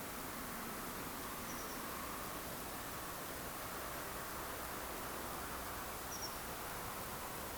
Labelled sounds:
Dunnock (Prunella modularis)
- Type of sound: nocturnal flight call
- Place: San-Gavino-Di-Carbini, Corse-du-Sud, Corse, France
- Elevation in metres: 50
- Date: 2020-11-06 06:16
- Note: Certainly night migration